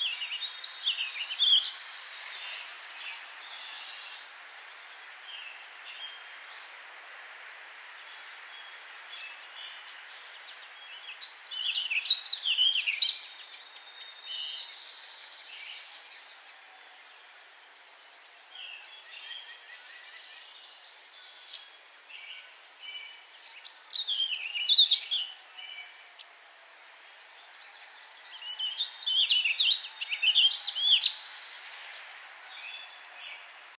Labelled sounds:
Warbling Vireo (Vireo gilvus)